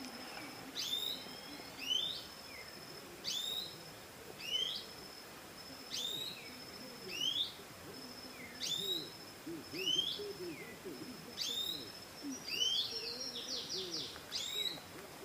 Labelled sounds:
Ochre-cheeked Spinetail (Synallaxis scutata)
- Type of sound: call
- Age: adult
- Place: Parque Estadual da Serra Dourada, Mossâmedes, Goiás, Brazil
- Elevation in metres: 950
- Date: 2023-12-23 7:34
- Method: in the hand